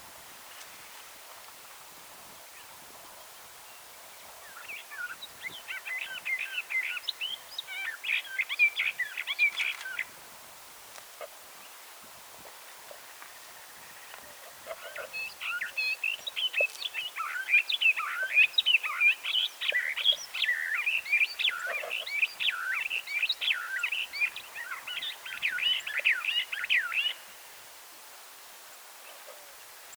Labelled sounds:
Bendire's Thrasher (Toxostoma bendirei)
- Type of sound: song